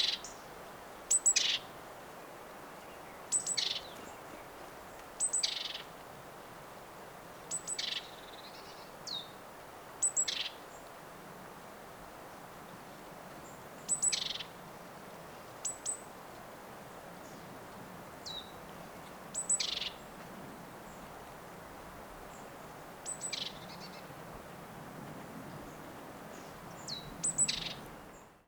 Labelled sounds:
Great Tit (Parus major)
- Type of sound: alarm call